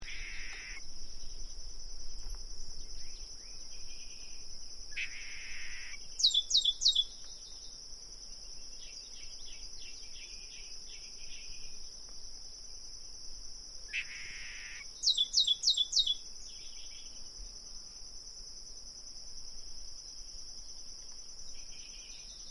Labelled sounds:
Small Tree Finch (Camarhynchus parvulus)
- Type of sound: song
- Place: Los Gemelos, Santa Cruz, Galapagos, Ecuador
- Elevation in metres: 480
- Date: 2011-04-02 08:25
- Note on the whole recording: In the scalesia canopy, just 3-5 meters away. Bird was photographed